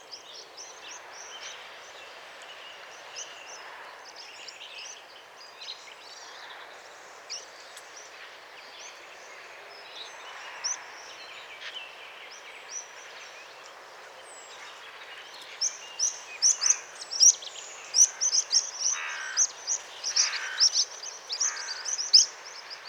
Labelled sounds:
Water Pipit (Anthus spinoletta)
- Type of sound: flight call